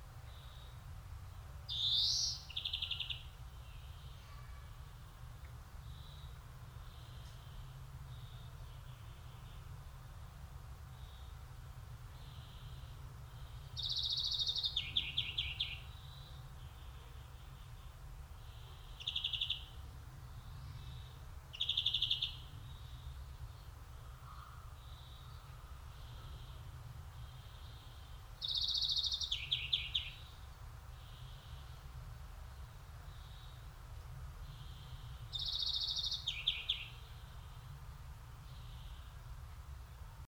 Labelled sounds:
European Greenfinch (Chloris chloris)
- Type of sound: song